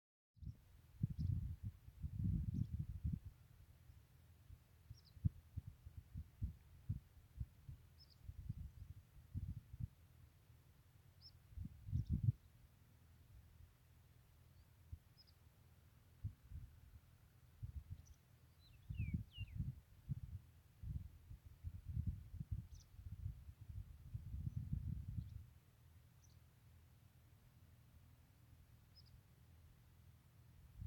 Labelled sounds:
Horned Lark (Eremophila alpestris)
- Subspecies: peregrina
- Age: adult
- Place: Toca, Boyacá, Colombia
- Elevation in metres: 2700
- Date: 2017-06-12 07:30